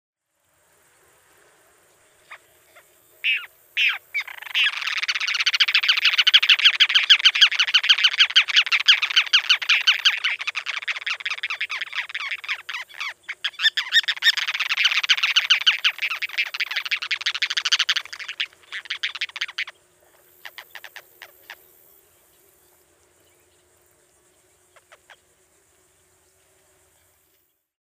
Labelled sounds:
Ruddy Turnstone (Arenaria interpres)
- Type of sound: call
- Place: Biolab Road, Canaveral National Seashore, Brevard County, Florida, United States
- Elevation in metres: 0
- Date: 2013-08-15 12:54
- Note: aggressive display with lowered head and tail up